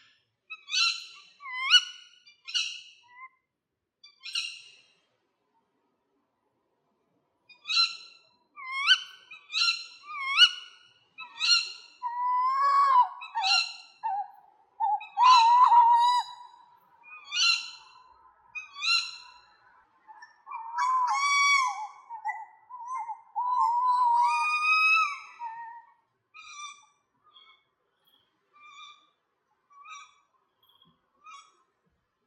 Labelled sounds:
Tawny Owl (Strix aluco)